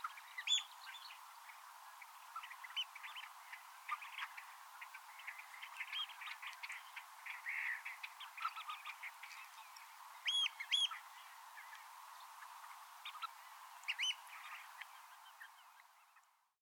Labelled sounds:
Eurasian Oystercatcher (Haematopus ostralegus)
- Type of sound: flight call